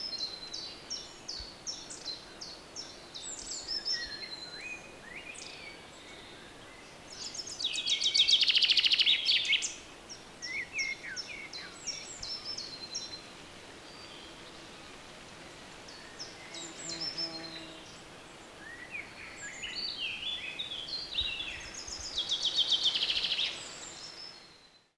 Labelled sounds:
Common Chaffinch (Fringilla coelebs)
- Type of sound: song